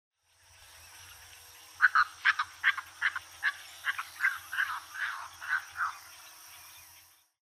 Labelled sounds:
Little Blue Heron (Egretta caerulea)
- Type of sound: flight call
- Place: Viera Wetlands, Florida, United States
- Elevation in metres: 10
- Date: 2013-08-17 08:08
- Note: coming in to land in marsh